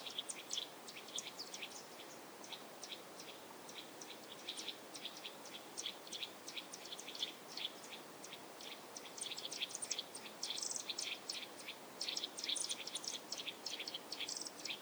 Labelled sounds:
Eurasian Nuthatch (Sitta europaea)
- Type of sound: call